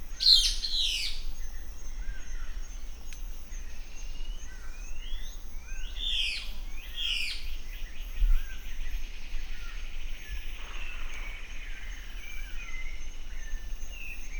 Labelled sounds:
Black-billed Scythebill (Campylorhamphus falcularius)